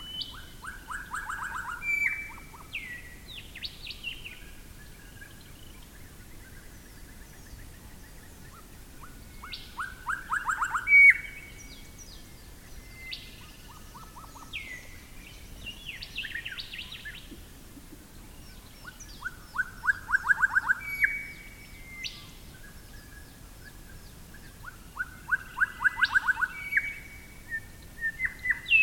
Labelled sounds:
Grey Shrikethrush (Colluricincla harmonica)
- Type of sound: dawn song